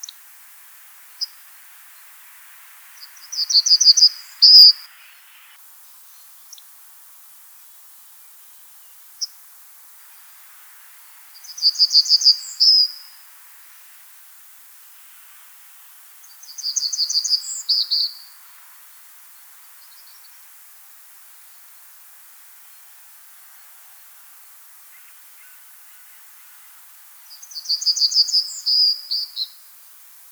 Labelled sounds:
Yellowhammer (Emberiza citrinella)